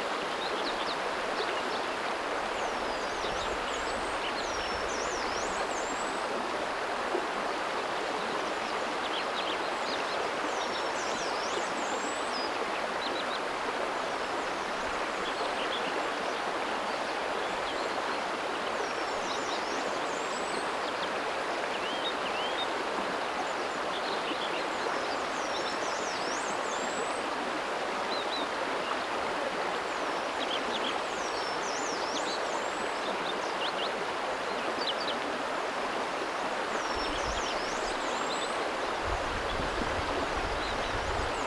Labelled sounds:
Yellow-browed Warbler (Phylloscopus inornatus)
- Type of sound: song